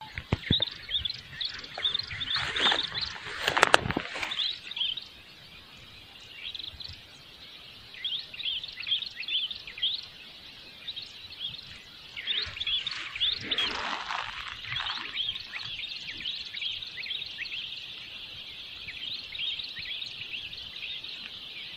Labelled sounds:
Hunter's Cisticola (Cisticola hunteri)
- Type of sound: call, duet
- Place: Nalemoru River, NE kilimanjaro, Tanzania
- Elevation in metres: 1900
- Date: 2021-07-10 11:46